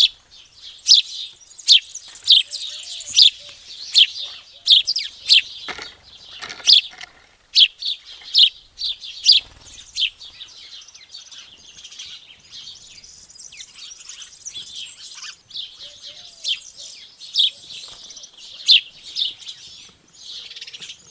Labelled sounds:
House Sparrow (Passer domesticus)